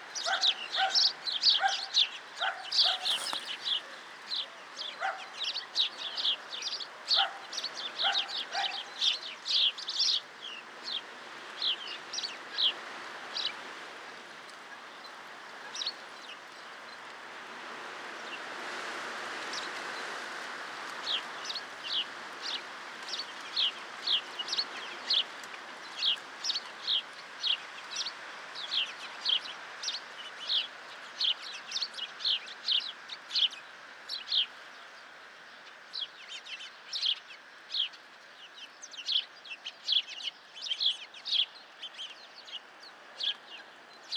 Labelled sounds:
Italian Sparrow (Passer italiae)